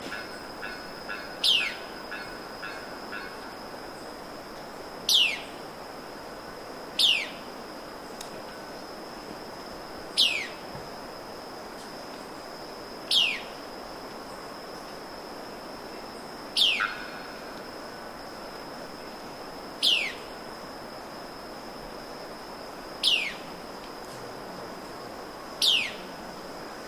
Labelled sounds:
Tepui Elaenia (Elaenia olivina)
- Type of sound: song?
- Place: La Escalera, Sierra de Lema, Bolívar, Venezuela
- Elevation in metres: 1400
- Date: 2005-06-15 09:00